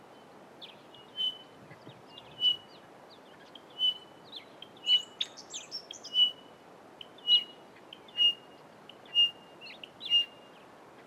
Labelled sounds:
Pririt Batis (Batis pririt)
- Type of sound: song
- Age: adult
- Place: Aberdeen Plain, Western District, Eastern Cape, South Africa
- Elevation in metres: 460
- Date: 2020-09-27 06:30
- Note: One call sequence of a Pririt Batis early in the morning before sunrise on a calm spring morning